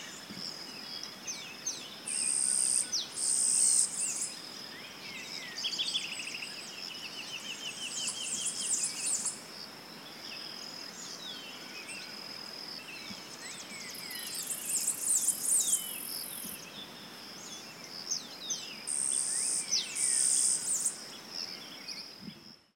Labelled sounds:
Yellow-browed Sparrow (Ammodramus aurifrons)
- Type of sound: song